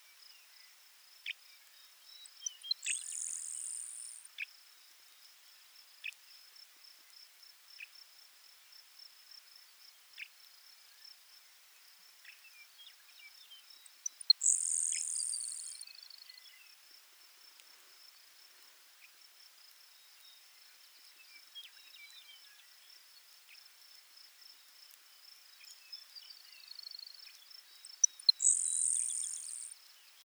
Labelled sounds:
Grasshopper Sparrow (Ammodramus savannarum)
- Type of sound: song